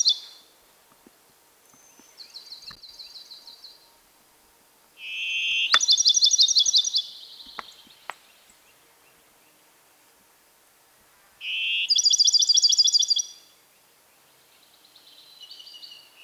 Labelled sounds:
Bachman's Sparrow (Peucaea aestivalis)
- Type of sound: song